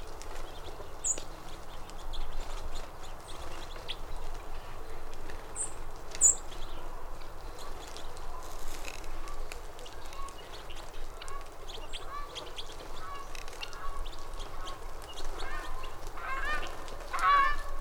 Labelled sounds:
Red Crossbill (Loxia curvirostra)